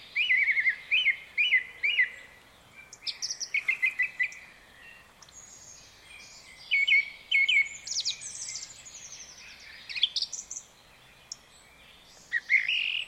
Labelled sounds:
Song Thrush (Turdus philomelos)
- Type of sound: song